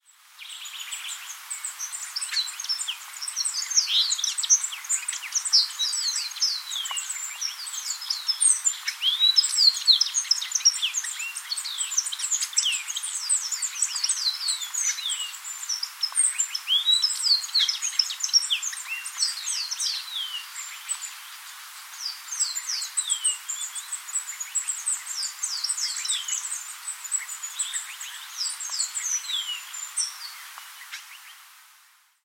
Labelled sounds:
Forest Canary (Crithagra scotops)
- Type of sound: call, song
- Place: Shaw Park, Bathurst District, Eastern Cape, South Africa
- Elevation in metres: 70
- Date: 2017-05-18 09:23